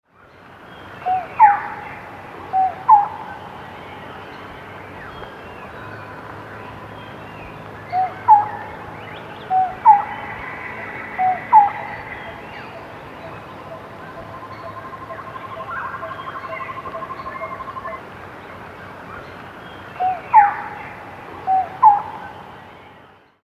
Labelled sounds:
Lineated Barbet (Psilopogon lineatus)
- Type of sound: call
- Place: Doi Inthanon, Thailand
- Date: 2000-02-29